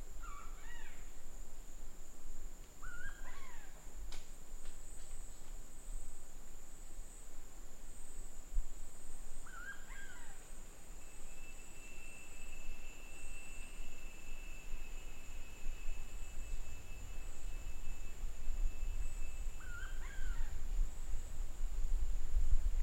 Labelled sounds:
Waved Woodpecker (Celeus undatus)
- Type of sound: call